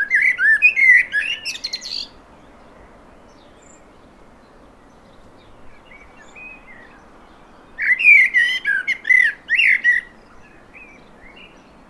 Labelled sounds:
Common Blackbird (Turdus merula)
- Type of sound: song